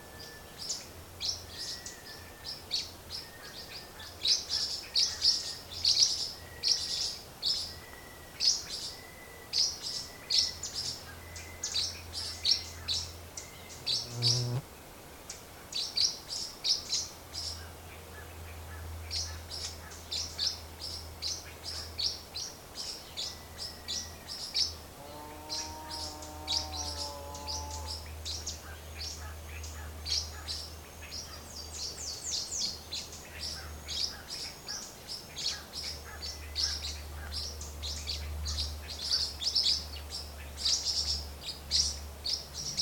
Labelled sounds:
Spectacled Parrotlet (Forpus conspicillatus)